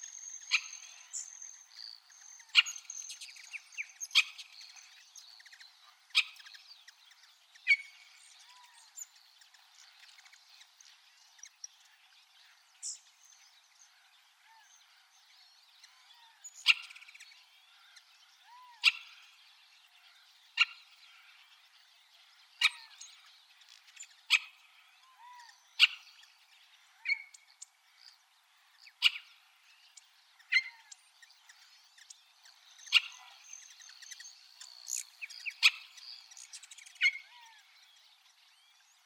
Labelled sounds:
Bullock's Oriole (Icterus bullockii)
- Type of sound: call